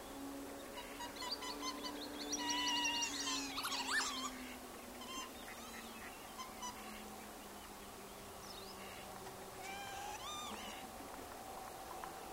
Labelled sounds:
Northern Lapwing (Vanellus vanellus)
- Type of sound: call